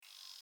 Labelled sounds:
Taiga Flycatcher (Ficedula albicilla)
- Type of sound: call
- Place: Kiat Ngong wetland, Laos
- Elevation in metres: 150
- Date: 2008-12-19 16:00